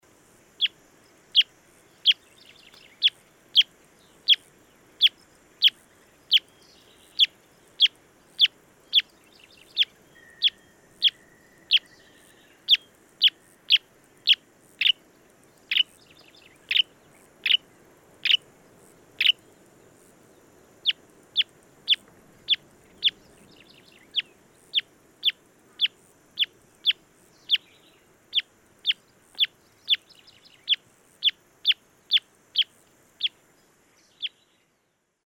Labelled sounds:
Sincora Antwren (Formicivora grantsaui)
- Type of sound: call, song
- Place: Chapada Diamantina. Pai Inácio/Lençois trail, Brazil
- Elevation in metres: 900
- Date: 2004-03-28 09:57
- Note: Trail to Lençois. Campo rupestre. An immature male, after playback of XC78730. This is Call A in our DVD-ROM 'Birds of Brazil'